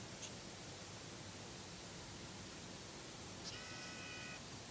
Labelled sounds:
Trumpeter Finch (Bucanetes githagineus)
- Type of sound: flight call, nocturnal flight call, song
- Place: Province de Boulemane, Fès-Meknès, Morocco
- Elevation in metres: 950
- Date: 2020-05-12 00:15